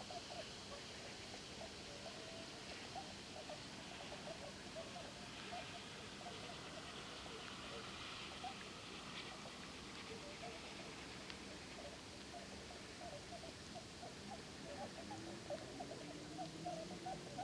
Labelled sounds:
Tundra Swan (Cygnus columbianus)
- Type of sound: nocturnal flight call